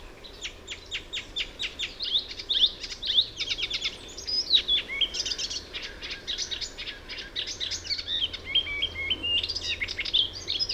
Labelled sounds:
Icterine Warbler (Hippolais icterina)
- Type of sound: song
- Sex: male
- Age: adult
- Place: Munkahusviken, Karlshamn, Blekinge län, Sweden
- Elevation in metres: 0
- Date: 2023-06-08 12:50